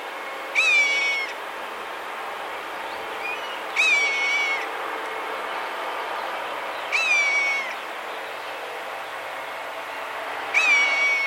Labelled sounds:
Common Buzzard (Buteo buteo)
- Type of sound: call